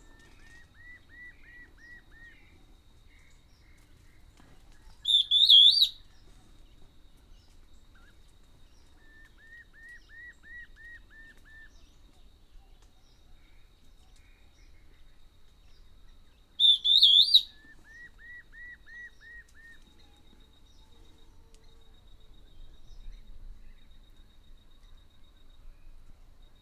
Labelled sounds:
Stripe-backed Antbird (Myrmorchilus strigilatus)
- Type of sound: song